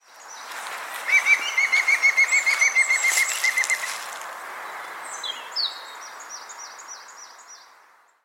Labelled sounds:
Iberian Green Woodpecker (Picus sharpei)
- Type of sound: call
- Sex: male
- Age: adult
- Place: Sete Fontes, São Victor (near Braga) Braga, Portugal
- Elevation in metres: 220
- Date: 2018-04-11 12:06